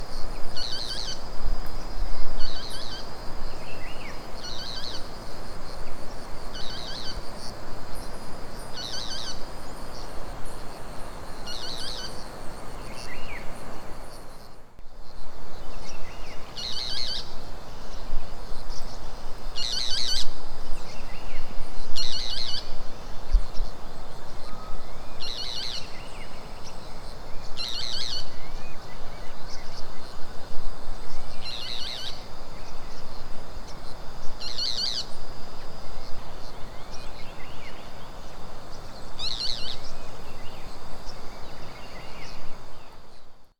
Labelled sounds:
Boat-billed Flycatcher (Megarynchus pitangua)
- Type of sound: song
- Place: Bosque El Algarrobo, Vereda San Pedro, Tamara, Casanare, Colombia
- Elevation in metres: 560
- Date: 2015-03-22 06:45
- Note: Dos aves en posadas en árbol en potrero cerca a caño. ID accurancy: 100%. Habitat: Potrero. Distance to mic: 70 m. Tascam DR-100MKII, Sennheiser ME66.Reference:150321_2113